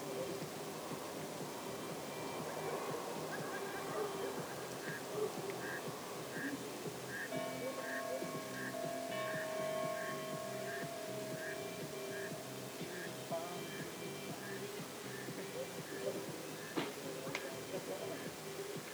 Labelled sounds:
Mallard (Anas platyrhynchos)
- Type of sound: nocturnal flight call